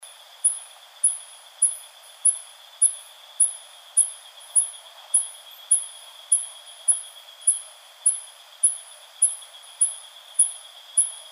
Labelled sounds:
Speckled Hummingbird (Adelomyia melanogenys)
- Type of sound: call
- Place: RNA Reinita Cielo Azul, San Vicente de Chucuri, Santander, Colombia
- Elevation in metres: 1800
- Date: 2007-06-16 11:07